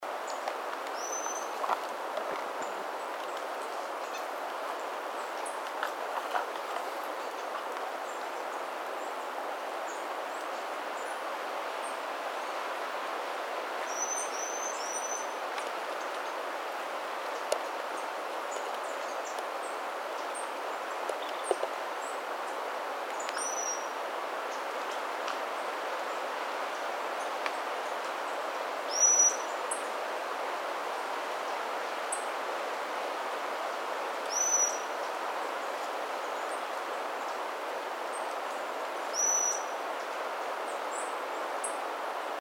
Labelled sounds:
Buff-banded Tyrannulet (Mecocerculus hellmayri)
- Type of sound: call?
- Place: Above Rocotal, Kosñipata Road, Cusco dept., Peru
- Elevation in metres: 2165
- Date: 2011-07-28 11:40
- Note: Probably response to playback of a bird seen well in humid subtropical forest. In vicinity of a mixed flock. Photos: